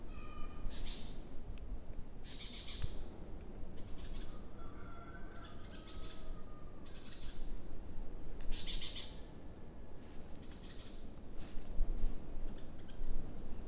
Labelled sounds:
Rarotonga Monarch (Pomarea dimidiata)
- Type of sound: call
- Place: Tengatangi, Atiu, Cook Islands, New Zealand
- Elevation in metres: 20
- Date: 2018-09-10 09:30